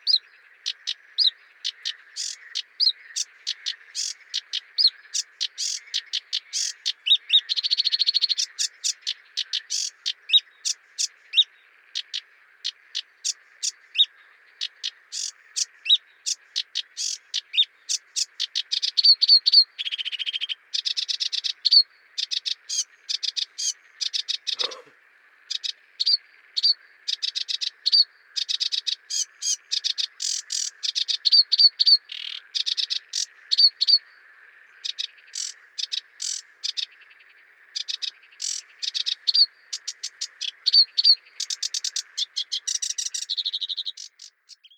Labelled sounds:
Sedge Warbler (Acrocephalus schoenobaenus)
- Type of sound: song